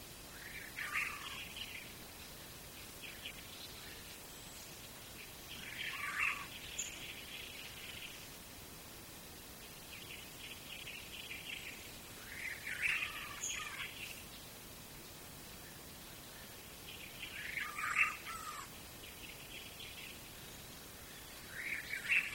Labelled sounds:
Malayan Laughingthrush (Trochalopteron peninsulae)
- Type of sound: call, song
- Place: Fraser's Hill, Pahang, Malaysia
- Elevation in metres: 1200
- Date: 2015-03-27 15:00